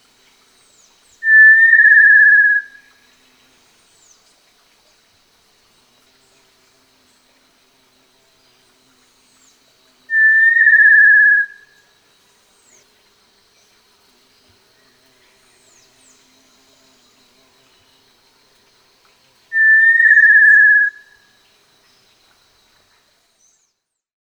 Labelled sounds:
Little Tinamou (Crypturellus soui)
- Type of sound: song